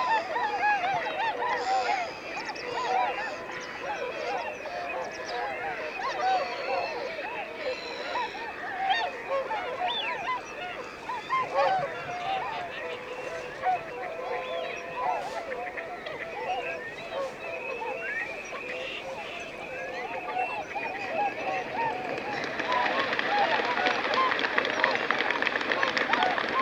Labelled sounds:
Tundra Swan (Cygnus columbianus)